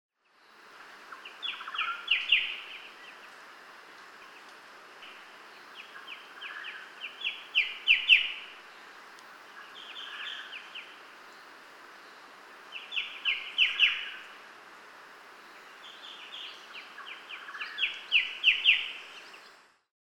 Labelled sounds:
Blyth's Shrike-babbler (Pteruthius aeralatus)
- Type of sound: song
- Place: Mount Kinabalu lower slopes, Mempening trail, Sabah, Borneo, Malaysia
- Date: 2017-02-04 11:00